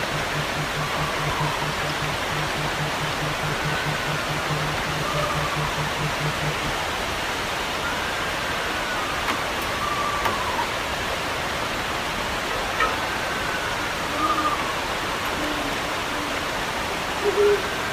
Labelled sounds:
Eastern Screech Owl (Megascops asio)
- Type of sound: song
- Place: Colorado-Kansas state line, Hale Ponds, South Republican State Wildlife Area, Yuma County, Colorado, United States
- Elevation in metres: 1100
- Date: 2016-10-28 18:30
- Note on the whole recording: At least two birds came in responding to playback. The birds got closer and the vocalizations louder, and clearer, as the recording progresses. Both birds were heard on either side of the state line while I was present. Amplification, low and high pass filters, and noise reduction used in Audacity